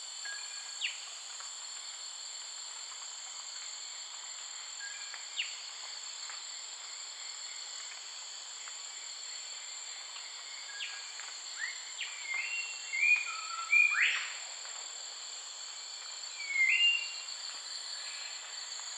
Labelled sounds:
Mangrove Whistler (Pachycephala cinerea)